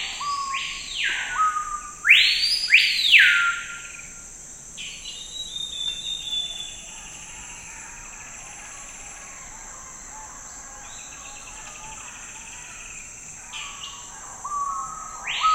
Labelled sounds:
Screaming Piha (Lipaugus vociferans)
- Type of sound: song